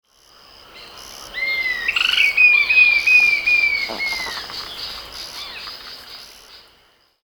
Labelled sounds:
Dusky-tailed Flatbill (Ramphotrigon fuscicauda)
- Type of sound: canto
- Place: Reserva do Seu Luis, Brazil
- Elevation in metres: 155
- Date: 2019-09-21 07:30